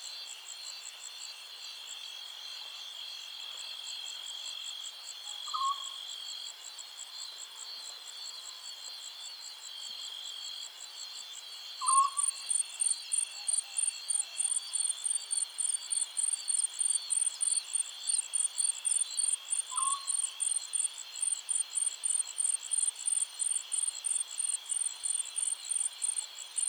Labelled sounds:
African Scops Owl (Otus senegalensis)
- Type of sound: song